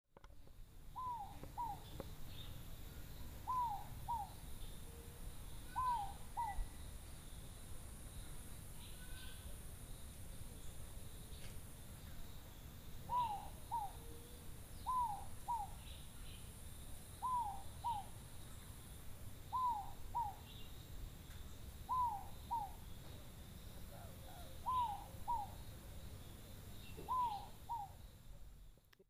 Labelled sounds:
Inca Dove (Columbina inca)
- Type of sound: call, song
- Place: Bocana de Puriscal, San José, Costa Rica
- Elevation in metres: 650
- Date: 2017-08-27 08:30
- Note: Bird calling naturally, no playback used